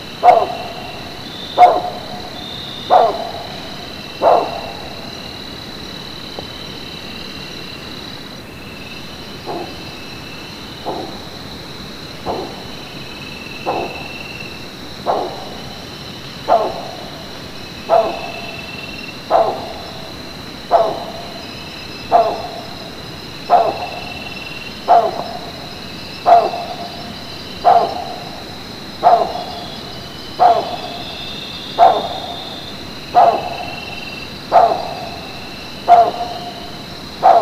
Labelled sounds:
Wallace's Scops Owl (Otus silvicola)